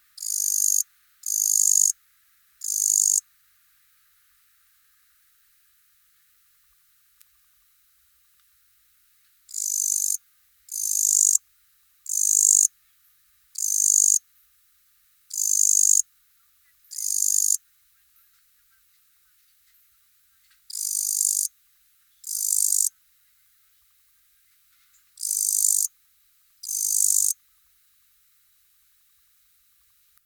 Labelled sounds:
Upland Green Bush-cricket (Tettigonia cantans)
- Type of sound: calling song